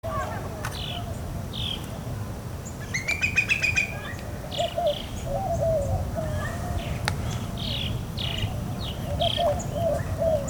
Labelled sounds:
Grey-breasted Martin (Progne chalybea)
- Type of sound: flight call
- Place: Provincia de Guanacaste, Costa Rica
- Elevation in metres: 140
- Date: 2017-01-22 07:00